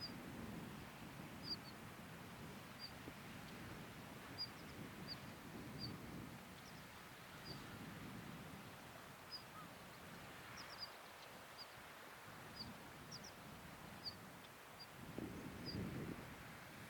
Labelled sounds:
Northern Wheatear (Oenanthe oenanthe)
- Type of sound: alarm call